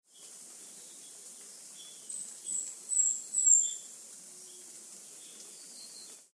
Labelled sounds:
Brown Inca (Coeligena wilsoni)
- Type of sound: call
- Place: Reserva Las Tangaras, Mindo, Pichincha, Ecuador
- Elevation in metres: 1400
- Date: 2013-12-13 06:26